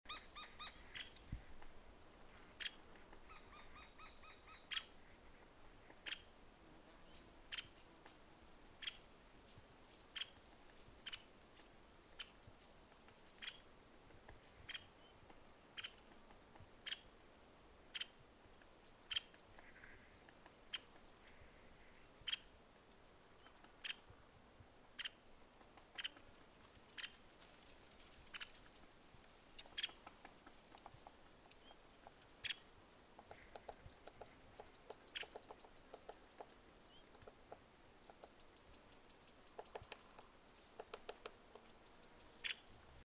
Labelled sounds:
Nuttall's Woodpecker (Dryobates nuttallii)
- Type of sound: call
- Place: Meling Ranch, Sierra San Pedro Martir, Baja California, Mexico
- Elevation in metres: 600
- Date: 2010-09-23